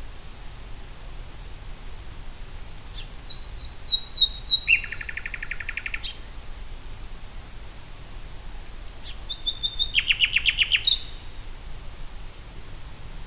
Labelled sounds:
Common Nightingale (Luscinia megarhynchos)
- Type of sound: song